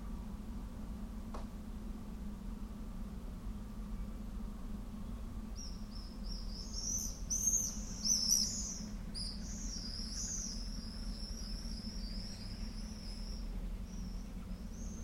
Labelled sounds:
Common Swift (Apus apus)
- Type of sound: song